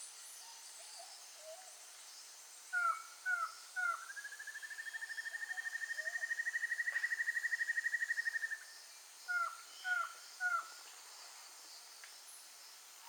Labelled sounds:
White-necked Puffbird (Notharchus hyperrhynchus)
- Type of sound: song